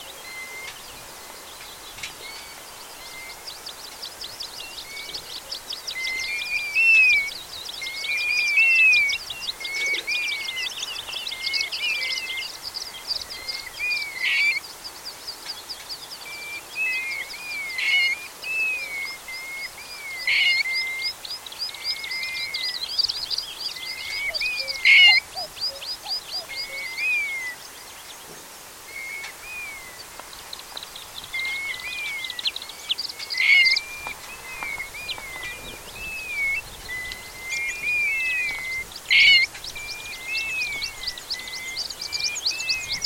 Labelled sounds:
European Golden Plover (Pluvialis apricaria)
- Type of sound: alarm call